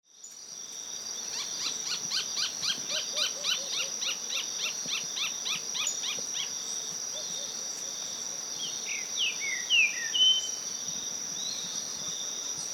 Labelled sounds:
Rufous-fronted Thornbird (Phacellodomus rufifrons)
- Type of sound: call, song
- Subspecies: peruvianus
- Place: Zumba, Zamora Chinchipe, Ecuador
- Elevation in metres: 1400
- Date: 2016-02-16 17:00